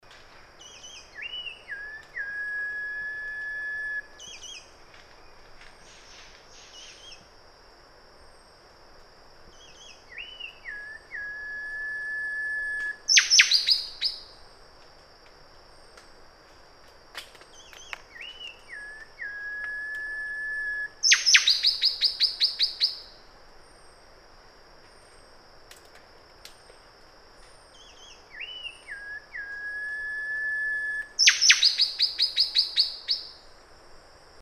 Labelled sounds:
Chestnut-backed Jewel-babbler (Ptilorrhoa castanonota)
- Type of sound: song
- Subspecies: castanonota
- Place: Arfak Mountain Trek, Ciraubri camp, Irian Jaya Barat, Indonesia
- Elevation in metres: 1600
- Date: 2009-07-19 10:00